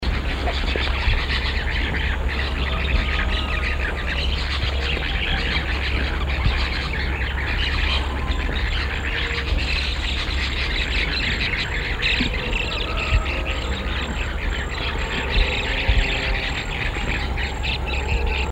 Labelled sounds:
Brown-throated Parakeet (Eupsittula pertinax)
- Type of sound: call
- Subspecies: lehmanni
- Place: Finca La Pradera, Parroquia Remolinos, Municipio Puerto Lopez, Meta, Colombia
- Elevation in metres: 400
- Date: 2000-04-18